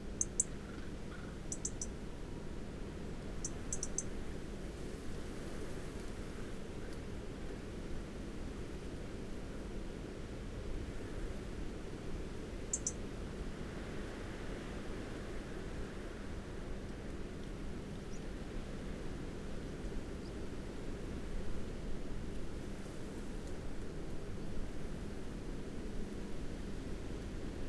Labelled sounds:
European Robin (Erithacus rubecula)
- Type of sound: call
- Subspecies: melophilus
- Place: Ryedale District (near Weaverthorpe), North Yorkshire, England, United Kingdom
- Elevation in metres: 110
- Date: 2020-09-08 07:21